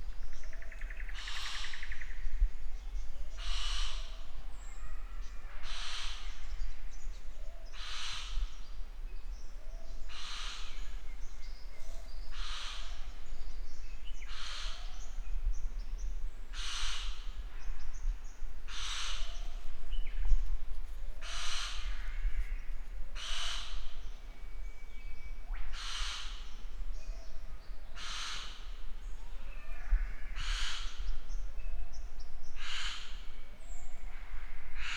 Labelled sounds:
Satin Bowerbird (Ptilonorhynchus violaceus)
- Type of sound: call